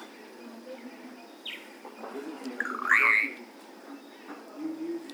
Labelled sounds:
Slate-colored Boubou (Laniarius funebris)
- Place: Kwa Kuchinia, Babati Rural, Manyara Region, Tanzania
- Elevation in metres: 1100
- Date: 2023-04-25 07:00